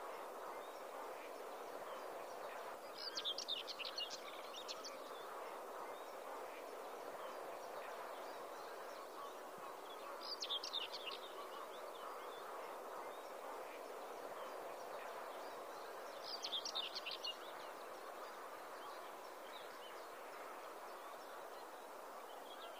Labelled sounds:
Common Whitethroat (Curruca communis)
- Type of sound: song
- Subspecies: communis
- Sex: male
- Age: adult
- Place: Lexmond, Vijfheerenlanden, Zuid-Holland, Netherlands
- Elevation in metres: 0
- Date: 2020-04-27 07:45